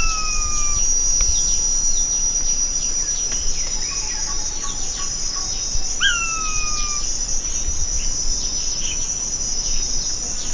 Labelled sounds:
Blue-headed Pitta (Hydrornis baudii)
- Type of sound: song